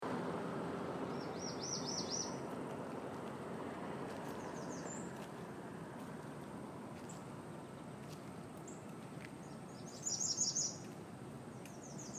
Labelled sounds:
American Redstart (Setophaga ruticilla)
- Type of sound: song
- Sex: male
- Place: Saint Paul, Ramsey County, Minnesota, United States
- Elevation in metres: 240
- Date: 2015-08-13 15:00
- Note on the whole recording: Two males countersinging from either side of a road right next to the Mississippi River. A second cut emphasizing the farther away bird from XC272100, which in this recording is closer and sings multiple song variations. The closer bird is ~15ft away and the far bird about 40ft away